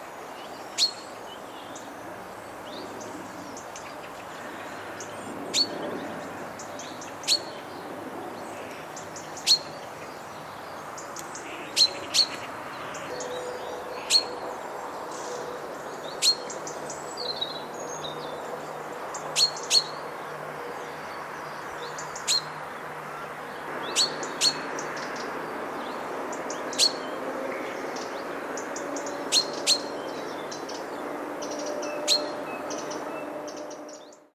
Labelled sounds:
Common Chaffinch (Fringilla coelebs)
- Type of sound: call